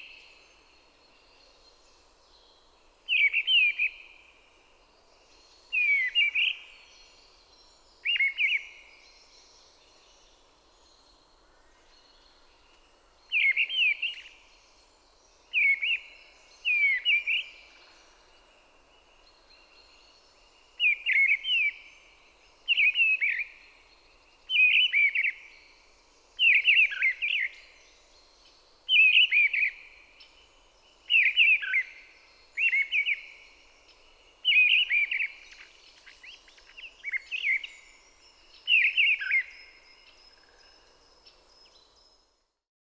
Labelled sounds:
Mistle Thrush (Turdus viscivorus)
- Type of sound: song